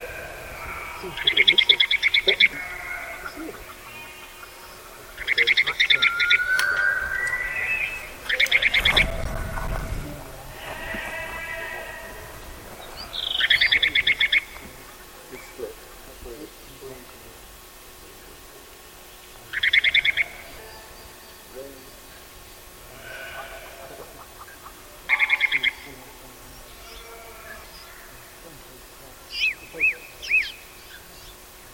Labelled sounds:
Kessler's Thrush (Turdus kessleri)
- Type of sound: call, song
- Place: Haixi, Qinghai, China
- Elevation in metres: 3300
- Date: 2014-07-04 08:30